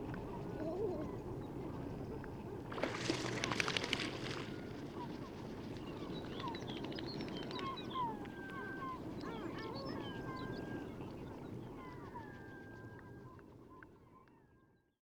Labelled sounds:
King Eider (Somateria spectabilis)
- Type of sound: song